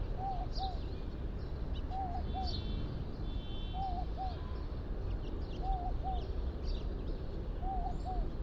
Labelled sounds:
Inca Dove (Columbina inca)
- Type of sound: song
- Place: PArque bicentenario Ciudad de Mexico, Mexico
- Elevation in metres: 2300
- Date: 2016-06-21 08:00
- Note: Wildtronics mono Amplified. DR 05